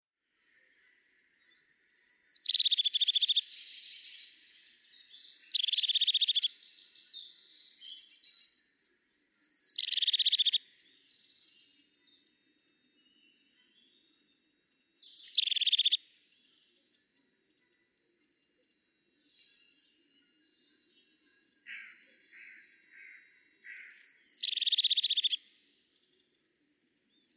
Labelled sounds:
European Crested Tit (Lophophanes cristatus)
- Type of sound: song
- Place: Kalmthoutse Heide, Antwerpen, Belgium
- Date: 2007-03-31 09:30